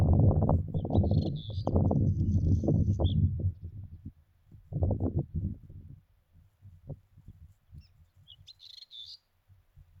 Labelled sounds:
Black Redstart (Phoenicurus ochruros)
- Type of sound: song
- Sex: male
- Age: adult
- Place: Yushu, Qinghai, China
- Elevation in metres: 4700
- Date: 2023-06-23 16:11